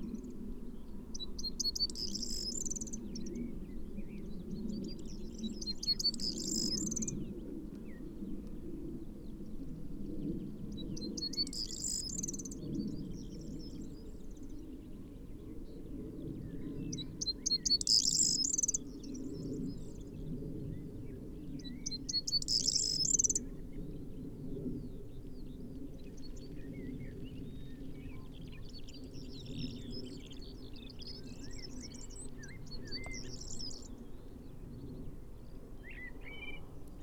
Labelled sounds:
Corn Bunting (Emberiza calandra)